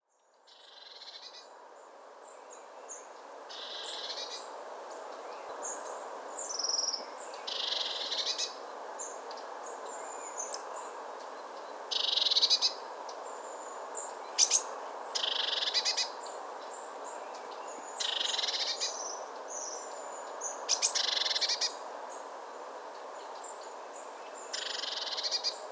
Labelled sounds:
Great Tit (Parus major)
- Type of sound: call
- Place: Sobrarbe (near San Lorién), Huesca, Aragón, Spain
- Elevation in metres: 850
- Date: 2024-01-21 17:32